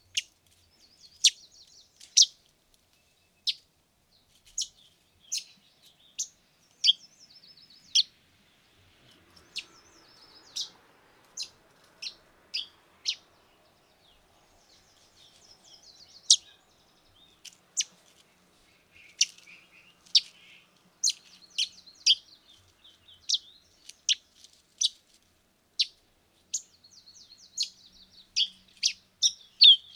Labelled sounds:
Sooty Fox Sparrow (Passerella unalaschcensis)